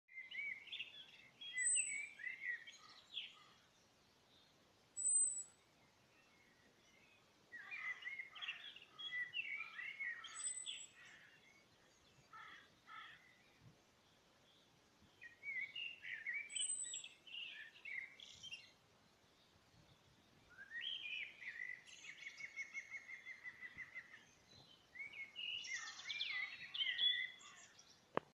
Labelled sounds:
European Robin (Erithacus rubecula)
- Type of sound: Call to bring the blackbird
- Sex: male
- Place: Saint-Quay-Portrieux, Côtes-d'Armor, Bretagne, France
- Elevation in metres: 40
- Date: 2017-04-30 14:00
- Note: (aussi) Merle noir (Turdus merula) . male, song Pic vert (Picus viridis) · call